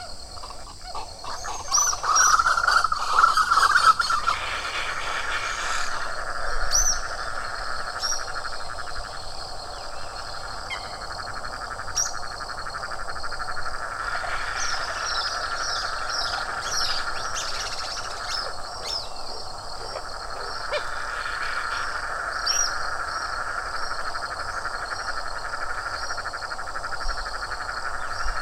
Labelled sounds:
Greater Ani (Crotophaga major)
- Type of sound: call